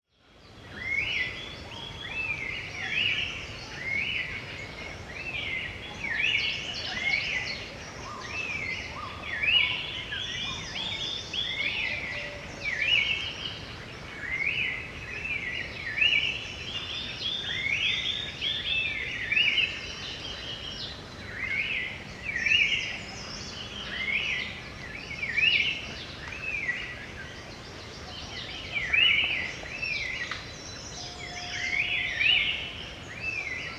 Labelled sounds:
Chestnut-crowned Laughingthrush (Trochalopteron erythrocephalum)
- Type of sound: song
- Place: Shivapuri National Park, Kathmandu, Bagmati Province, Nepal
- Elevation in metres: 2400
- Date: 2023-03-14 07:30